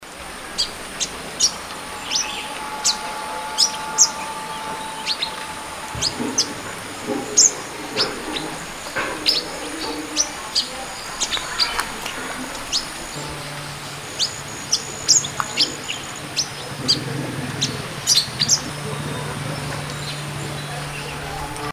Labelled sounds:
Pin-tailed Whydah (Vidua macroura)
- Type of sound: song
- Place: Boseme Inn, Mundemba, Cameroon
- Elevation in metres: 100
- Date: 2012-03-28
- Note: A male chasing several females around the grounds